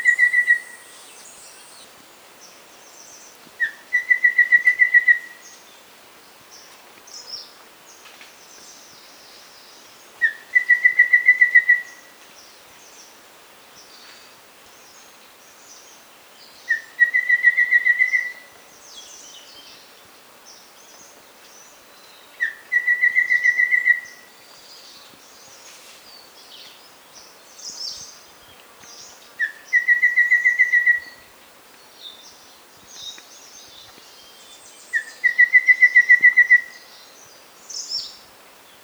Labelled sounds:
Golden Babbler (Cyanoderma chrysaeum)
- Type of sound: song